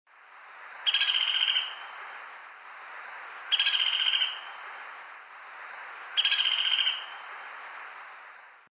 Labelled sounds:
Crimson-mantled Woodpecker (Colaptes rivolii)
- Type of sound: call, rattle call
- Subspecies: brevirostris
- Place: Pichincha: Tandayapa ridge 3 km SSW Tandayapa, Ecuador
- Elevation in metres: 2200